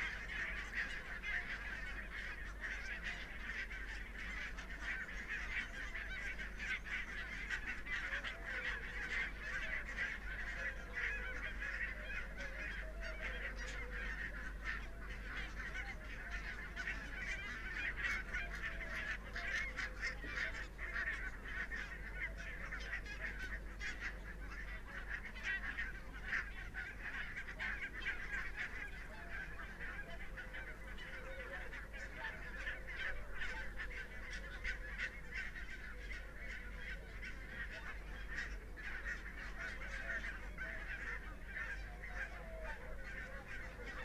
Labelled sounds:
Barnacle Goose (Branta leucopsis)